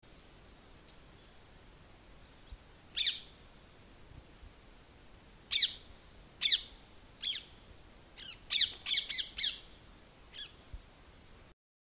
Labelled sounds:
Rose-ringed Parakeet (Psittacula krameri)
- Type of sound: call
- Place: Haridwar, Uttarakhand, India
- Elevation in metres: 440
- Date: 2013-02-14 16:00